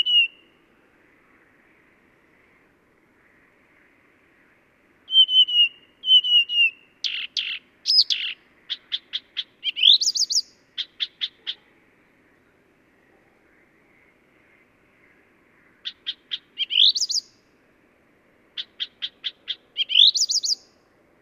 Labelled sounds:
Blyth's Reed Warbler (Acrocephalus dumetorum)
- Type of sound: song